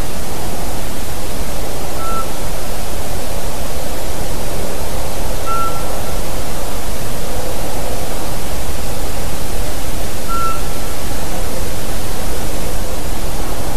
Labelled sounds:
Eurasian Pygmy Owl (Glaucidium passerinum)